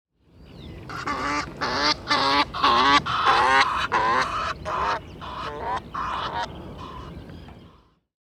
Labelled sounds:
Egyptian Goose (Alopochen aegyptiaca)
- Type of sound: flight call
- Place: Maldon District, Essex, England, United Kingdom
- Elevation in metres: 0
- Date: 2022-05-09 11:00